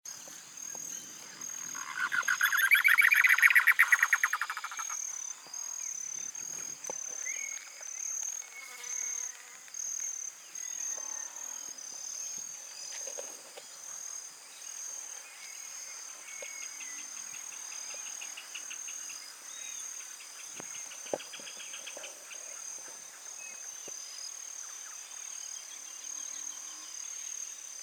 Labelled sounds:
Chotoy Spinetail (Schoeniophylax phryganophilus)
- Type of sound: song
- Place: Lomas de Arena, Santa Cruz, Bolivia
- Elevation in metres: 420
- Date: 2013-09-09 09:00